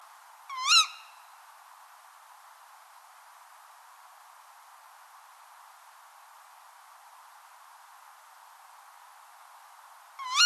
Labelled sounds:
Tawny Owl (Strix aluco)
- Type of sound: call
- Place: Bern BE, Switzerland
- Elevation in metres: 550
- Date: 2014-03-20 22:30